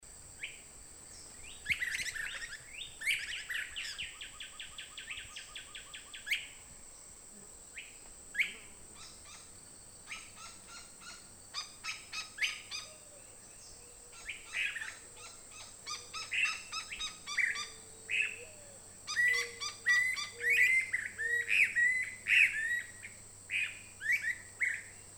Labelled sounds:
Brown-crested Flycatcher (Myiarchus tyrannulus)
- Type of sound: call
- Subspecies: magister
- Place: San Bernardino National Wildlife Refuge, Cochise County, Arizona, United States
- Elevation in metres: 1100
- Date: 2011-08-03 08:20